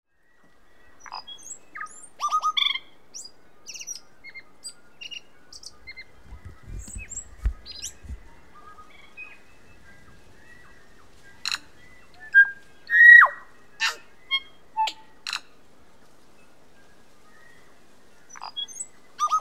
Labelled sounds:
Tui (Prosthemadera novaeseelandiae)
- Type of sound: song
- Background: Tui (Prosthemadera novaeseelandiae)
- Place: Pilgrims Cottage, Oban, Southland District, Southland, New Zealand
- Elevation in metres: 20
- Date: 2016-12-20 05:00
- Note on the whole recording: Tui singing in a garden at dawn well before sunrise. Recording Equipment: Sennheiser ME 67, Sounddevices 702